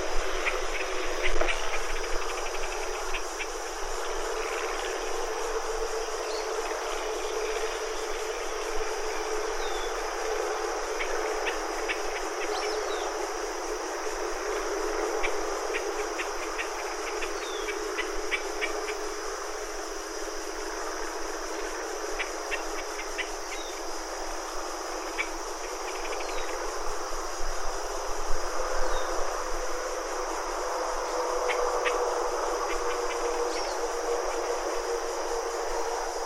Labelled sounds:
Henna-capped Foliage-gleaner (Clibanornis rectirostris)
- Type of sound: call